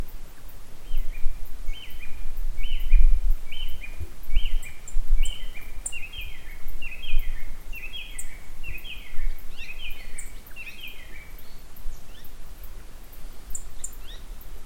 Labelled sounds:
Grey-breasted Wood Wren (Henicorhina leucophrys)
- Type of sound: song
- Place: San Andrés de Cuerquía, Antioquia, Colombia
- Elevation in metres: 2600
- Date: 2016-04-19 16:30
- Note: Probably same duetting pair as XC388924. Recording distance between them was only 50 meters. Also at forest interior, with a sunny afternoon. Recording distance was 10 meters. The cut was amplified (4 db)